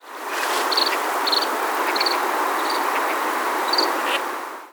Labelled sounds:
Temminck's Stint (Calidris temminckii)
- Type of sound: flight call
- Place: Gmina Rydzyna (near Dąbcze), leszczyński, wielkopolskie, Poland
- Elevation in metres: 90
- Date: 2019-08-19 11:48
- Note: Water reservoir, high pass filter 300 Hz 48 dB, ZOOM H1n